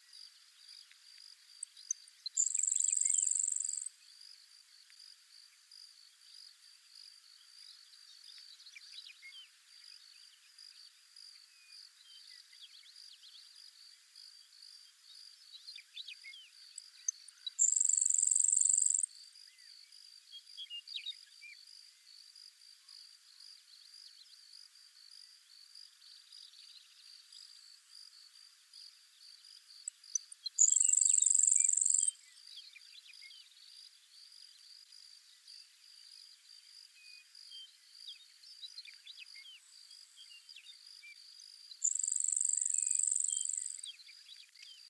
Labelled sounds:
Grasshopper Sparrow (Ammodramus savannarum)
- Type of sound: song